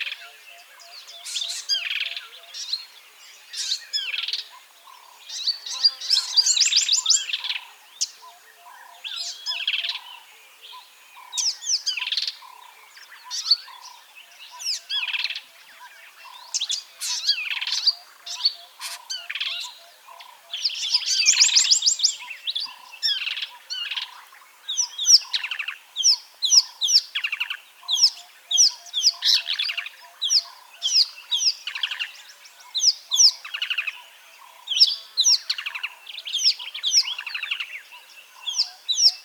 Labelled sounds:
Rattling Cisticola (Cisticola chiniana)
- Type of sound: song